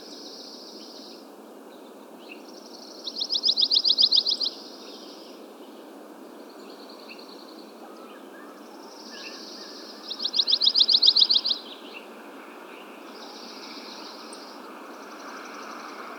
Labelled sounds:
Dark-eyed Junco (Junco hyemalis)
- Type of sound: song